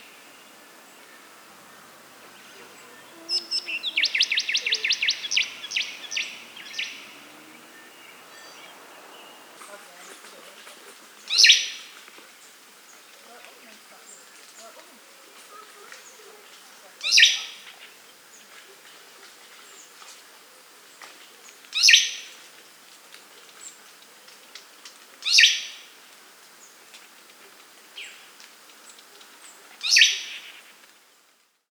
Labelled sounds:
Common Square-tailed Drongo (Dicrurus ludwigii)
- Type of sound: song